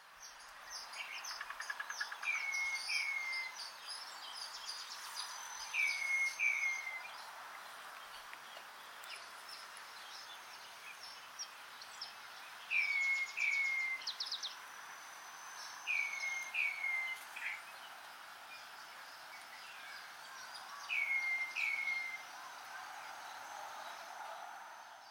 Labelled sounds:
Northern Fiscal (Lanius humeralis)
- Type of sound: song
- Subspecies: humeralis
- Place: Maruri, Nairobi, Kenya
- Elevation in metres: 1600
- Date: 2015-12-08 18:00
- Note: ID by J. Bradley